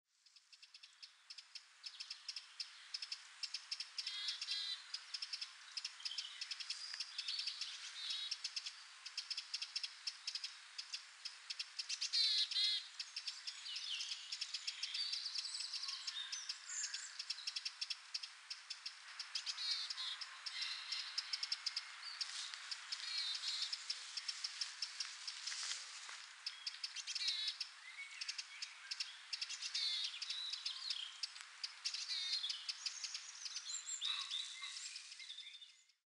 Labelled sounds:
Willow Tit (Poecile montanus)
- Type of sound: call
- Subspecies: kleinschmidti
- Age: adult
- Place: Shirley Park, Derbyshire, England, United Kingdom
- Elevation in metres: 110
- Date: 2021-04-02 14:30